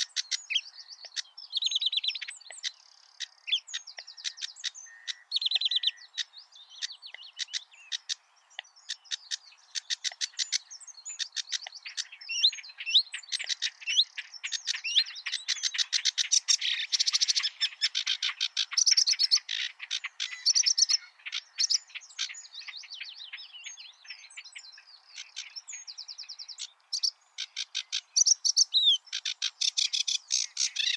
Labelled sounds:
Sedge Warbler (Acrocephalus schoenobaenus)
- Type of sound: song